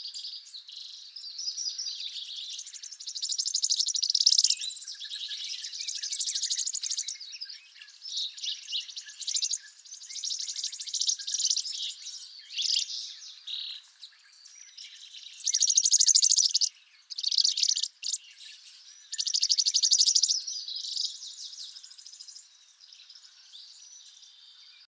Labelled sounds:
Chipping Sparrow (Spizella passerina)
- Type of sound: subsong